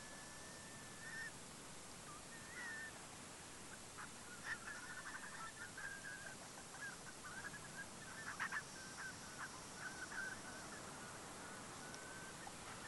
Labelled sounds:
Eurasian Whimbrel (Numenius phaeopus)
- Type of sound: chatter